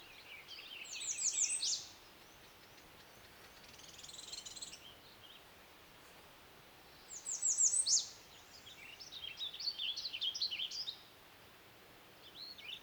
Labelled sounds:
American Redstart (Setophaga ruticilla)
- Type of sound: song
- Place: Domano Park, Canada
- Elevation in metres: 600
- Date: 2022-06-12 06:00